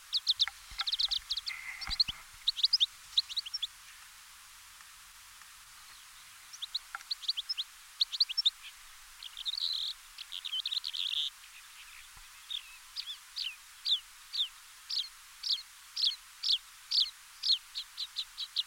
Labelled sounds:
Calandra Lark (Melanocorypha calandra)
- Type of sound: song